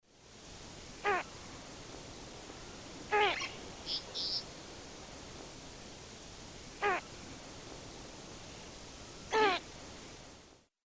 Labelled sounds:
White-tufted Grebe (Rollandia rolland)
- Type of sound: call
- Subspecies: chilensis
- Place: Villa Pehuenia (lagunita en la ciudad), Neuquen, Argentina., Argentina
- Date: 2005-01-23
- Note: Bird swiming exposed in a straight line, near the lake border